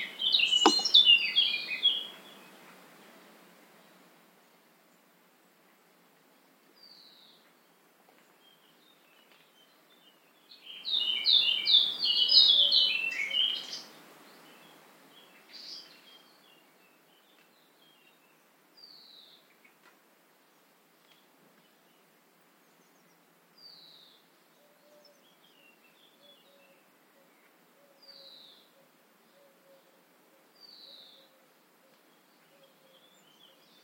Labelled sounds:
Eurasian Blackcap (Sylvia atricapilla)
- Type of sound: song